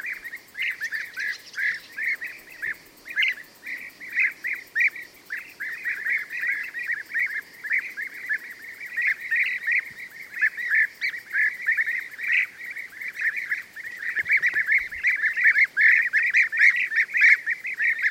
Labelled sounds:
European Bee-eater (Merops apiaster)
- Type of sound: flight call